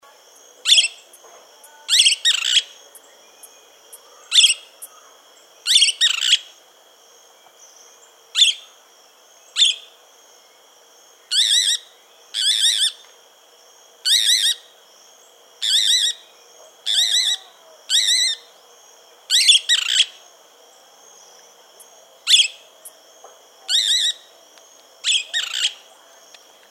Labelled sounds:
Boat-billed Flycatcher (Megarynchus pitangua)
- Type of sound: call, song
- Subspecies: pitangua
- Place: Reserva Ecológica de Guapiaçu, RJ, Brazil
- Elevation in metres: 50
- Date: 2005-04-08 17:00
- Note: A variety of vocalizations